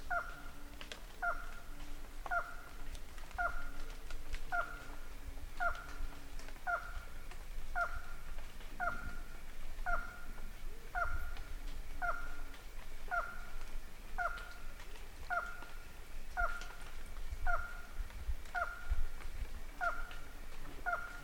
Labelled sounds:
Cryptic Forest Falcon (Micrastur mintoni)